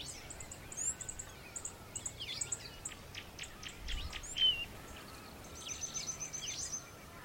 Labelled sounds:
Red-cheeked Cordon-bleu (Uraeginthus bengalus)
- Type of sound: call, song
- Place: Ol Pajeta Conservancy, Laikipia, Kenya
- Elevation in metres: 1800
- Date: 2015-05-02 07:30